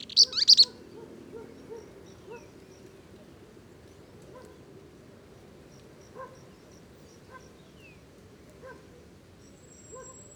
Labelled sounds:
Mouse-colored Tyrannulet (Phaeomyias murina)